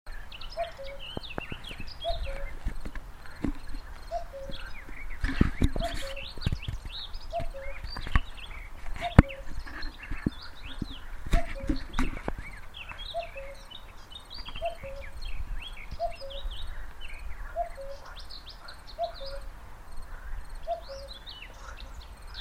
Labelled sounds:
Common Cuckoo (Cuculus canorus)
- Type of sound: song
- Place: Benken, See-Gaster, Sankt Gallen, Switzerland
- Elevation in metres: 400
- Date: 2015-05-09 10:00
- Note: - > 2 other cuckoos in the circumference of 500 m. 2 males fighted